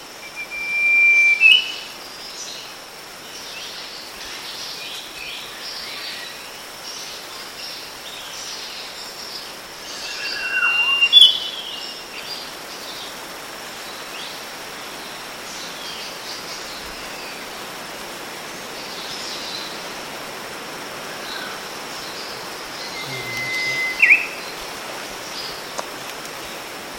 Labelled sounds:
Tanimbar Bush Warbler (Horornis carolinae)
- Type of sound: song